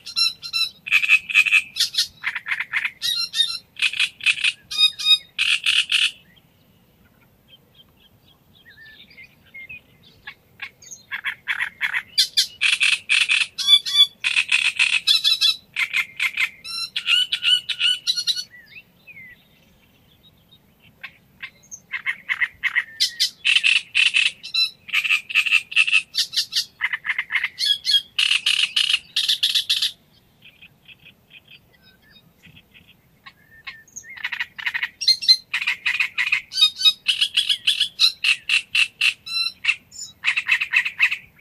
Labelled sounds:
Great Reed Warbler (Acrocephalus arundinaceus)
- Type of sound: song